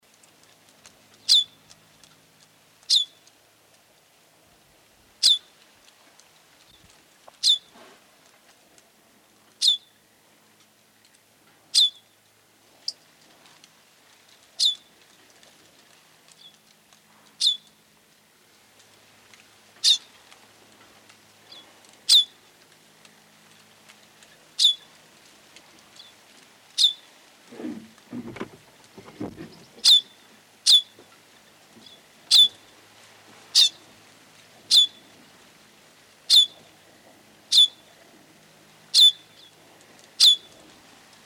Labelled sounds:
Red-breasted Blackbird (Leistes militaris)
- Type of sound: call
- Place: Roraima. RR-319, c.25km NE of Rio Uraricoera ferry, Brazil
- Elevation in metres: 80
- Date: 2001-07-10 15:40
- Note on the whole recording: savanna - natural calls of male, perched on bush beside road, 8-10m from mic - all black - no superciliary - small red epaulet